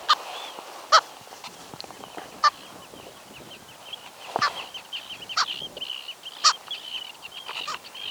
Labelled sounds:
Parasitic Jaeger (Stercorarius parasiticus)
- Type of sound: alarm call
- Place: Eastern Region, Iceland
- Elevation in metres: 10
- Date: 2018-08-02 20:00